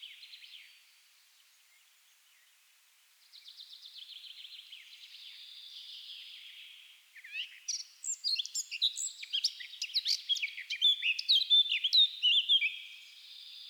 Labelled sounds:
Eurasian Blackcap (Sylvia atricapilla)
- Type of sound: song